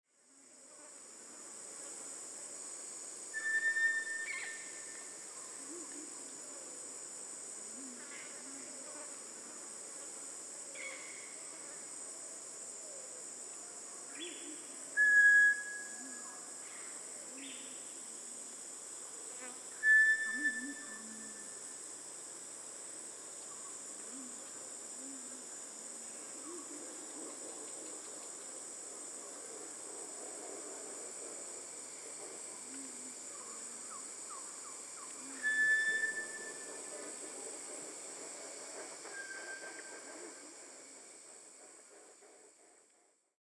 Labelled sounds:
Eclectus Parrot (Eclectus roratus)
- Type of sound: call
- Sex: male
- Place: Waigeo, Raja Ampat Islands, West Papua, Indonesia
- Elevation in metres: 750
- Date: 2014-12-28 16:41